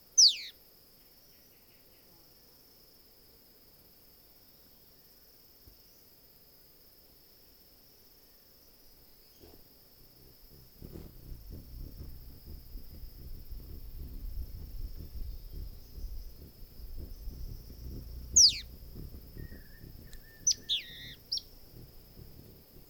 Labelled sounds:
Greenish Elaenia (Myiopagis viridicata)
- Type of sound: song